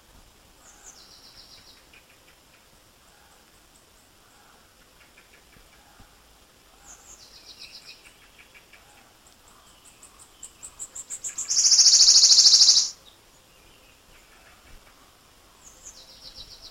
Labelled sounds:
Wood Warbler (Phylloscopus sibilatrix)